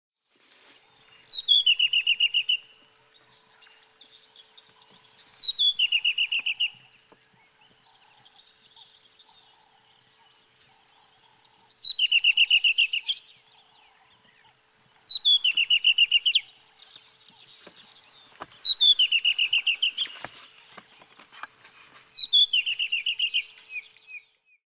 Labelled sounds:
White-browed Scrub Robin (Cercotrichas leucophrys)
- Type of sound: song
- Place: Mahango Game reserve, Namibia
- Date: 2016-11-19 8:00